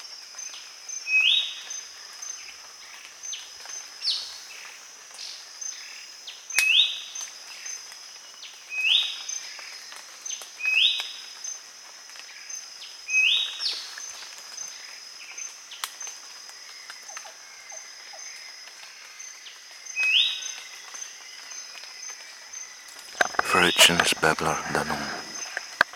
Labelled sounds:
Ferruginous Babbler (Pellorneum bicolor)
- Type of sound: call